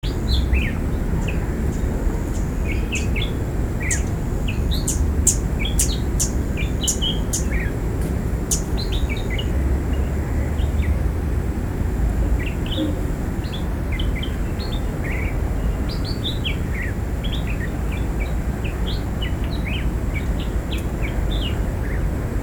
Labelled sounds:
Nilgiri Flowerpecker (Dicaeum concolor)
- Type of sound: song
- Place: Bardez (near Calangute), North Goa, Goa, India
- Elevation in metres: 10
- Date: 2013-12-18 08:00